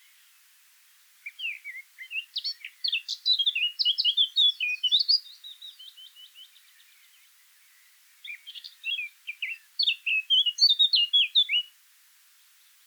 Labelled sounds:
Eurasian Blackcap (Sylvia atricapilla)
- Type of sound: song